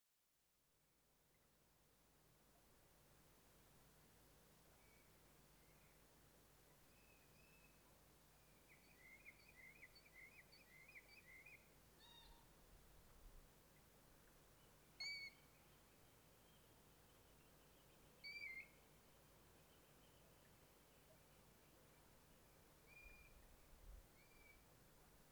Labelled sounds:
European Golden Plover (Pluvialis apricaria)
- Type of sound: nocturnal flight call
- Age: adult
- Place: Rùm, Highland Council, Scotland, United Kingdom
- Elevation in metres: 10
- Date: 2022-04-16 01:13
- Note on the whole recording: Single call in the middle unidentified but perhaps a coot?